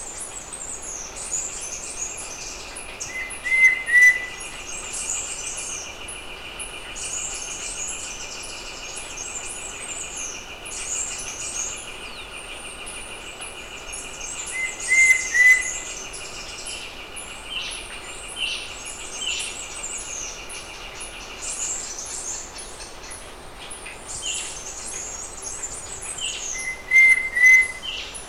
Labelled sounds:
Yellow-breasted Antpitta (Grallaria flavotincta)
- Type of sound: song